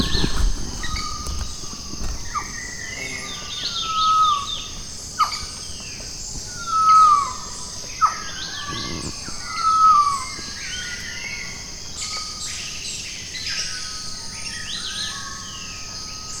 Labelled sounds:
Pavonine Quetzal (Pharomachrus pavoninus)
- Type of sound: song
- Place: CICRA, Madre de Dios, PE, Peru
- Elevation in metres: 350
- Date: 2006-09-08 07:30
- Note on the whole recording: track T1082. Habitat: Terra Firme. Weather: Clear, humid. Perch height: 18m. Distance to observer: 5m. Id-ed by: Voice+Sight. Sex of main vocalizer: M?. Number vocalizing: 1